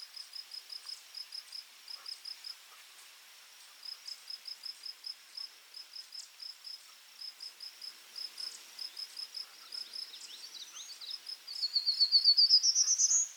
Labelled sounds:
Prairie Warbler (Setophaga discolor)
- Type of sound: song